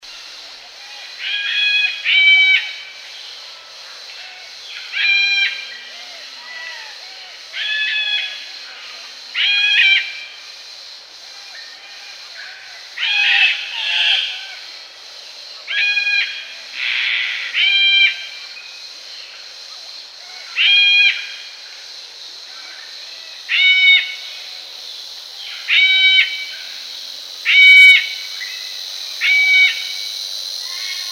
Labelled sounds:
Purple-bellied Lory (Lorius hypoinochrous)
- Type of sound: call
- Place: Pokili Reserve, New Britain, Bismarck Archipelago, Papua New Guinea
- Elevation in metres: 30
- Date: 2007-07-08 07:59